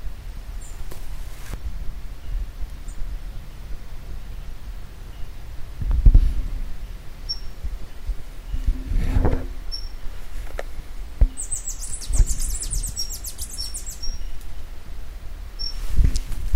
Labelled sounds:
Tyrian Metaltail (Metallura tyrianthina)